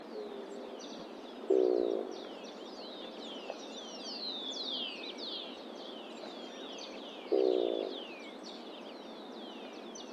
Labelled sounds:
Eared Dove (Zenaida auriculata)
- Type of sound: call
- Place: Lomas de Lachay, Lima, Peru
- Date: 2008-07-23 09:00
- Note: ID certainty 100%. (Archiv. tape 531 side A track 64 seq. A)